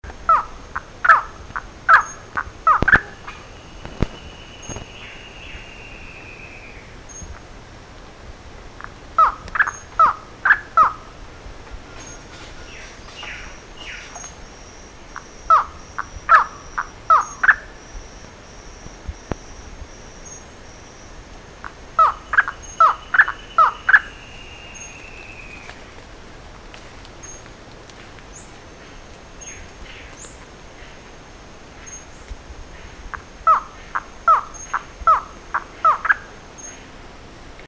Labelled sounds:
Manu Antbird (Cercomacra manu)
- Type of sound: call, song
- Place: Parauapebas, Parauapebas, Pará, Brazil
- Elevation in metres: 170
- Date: 2015-02-09 10:00